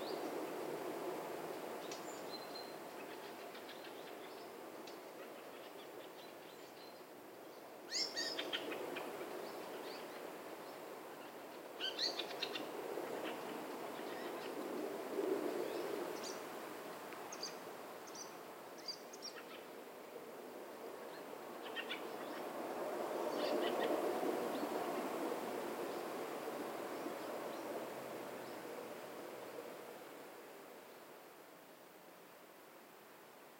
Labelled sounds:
Fieldfare (Turdus pilaris)